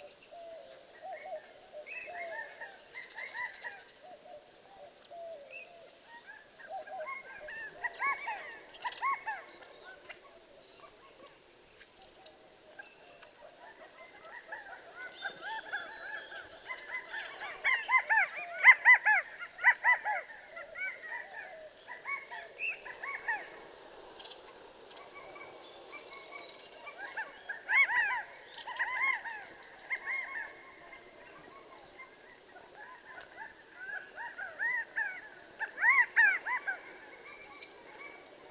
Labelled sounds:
California Quail (Callipepla californica)